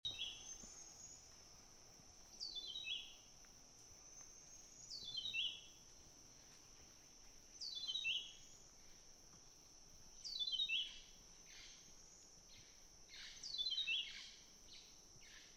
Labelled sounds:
Grey-breasted Wood Wren (Henicorhina leucophrys)
- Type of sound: song
- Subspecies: boliviana
- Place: Miguelito Pipeline Rd., Cochabamba dept., Bolivia
- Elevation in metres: 1700
- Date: 2016-09-12 10:00